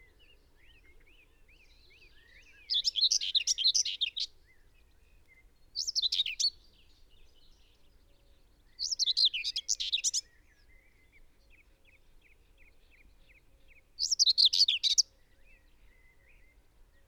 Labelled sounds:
Common Whitethroat (Curruca communis)
- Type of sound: song